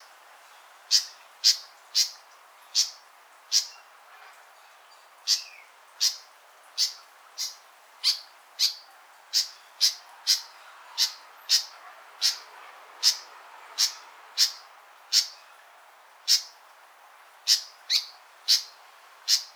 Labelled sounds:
Malaysian Pied Fantail (Rhipidura javanica)
- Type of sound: call
- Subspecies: longicauda
- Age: adult
- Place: Bang Sue (near Bangkok), Bang Sue, กรุงเทพมหานคร, Thailand
- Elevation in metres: 0
- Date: 2024-03-07 13:02
- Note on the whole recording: Harsh alerting call in presence of its fledged chick